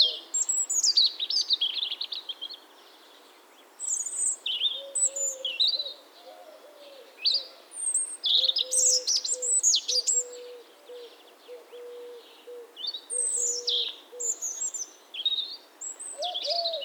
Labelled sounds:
European Robin (Erithacus rubecula)
- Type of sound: song